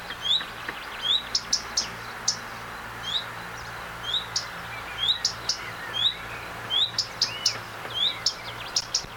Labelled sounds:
Common Redstart (Phoenicurus phoenicurus)
- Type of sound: alarm call, call
- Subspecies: phoenicurus
- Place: Biel-Benken, Arlesheim, Basel-Landschaft, Switzerland
- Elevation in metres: 340
- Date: 2020-05-19 14:00